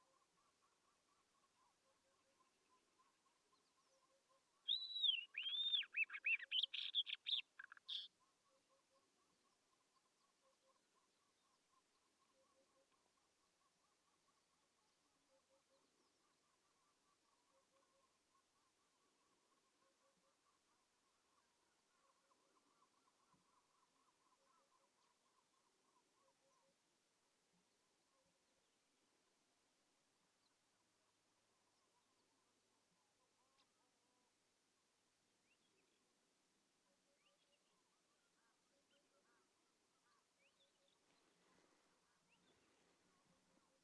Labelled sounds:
Isabelline Wheatear (Oenanthe isabellina)
- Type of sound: song